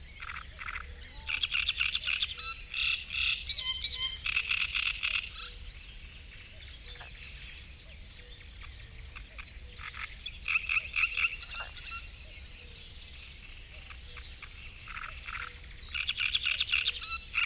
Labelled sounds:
Marsh Frog (Pelophylax ridibundus)
- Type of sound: advertisement call